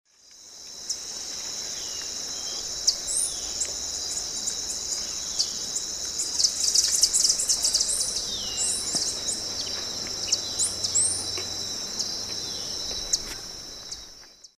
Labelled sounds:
Paradise Tanager (Tangara chilensis)
- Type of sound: call, flight call
- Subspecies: chilensis
- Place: Napo: Pacto Sumaco road, Ecuador
- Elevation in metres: 1260
- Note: Moore et al. 2013: Bird Sounds of Ecuador DVD 4 birds